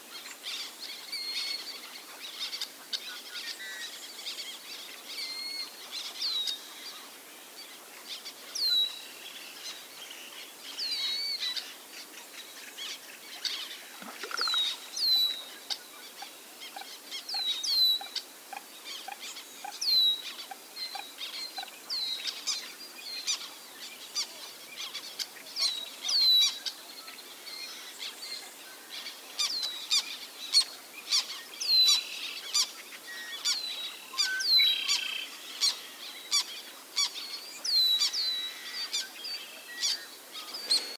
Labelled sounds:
Black Tern (Chlidonias niger)
- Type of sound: call